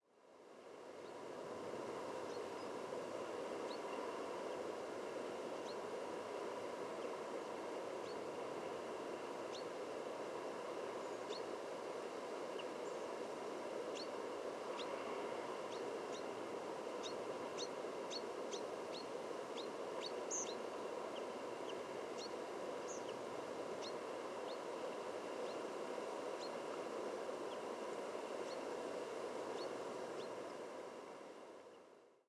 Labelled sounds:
Common Chaffinch (Fringilla coelebs)
- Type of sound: call, flight call
- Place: Landsort, Nynäshamn Municipality, Stockholms län, Sweden
- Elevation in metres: 10
- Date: 2023-09-15 06:00